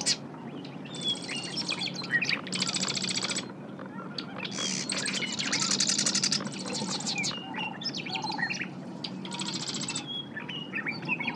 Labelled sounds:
Marsh Wren (Cistothorus palustris)
- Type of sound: song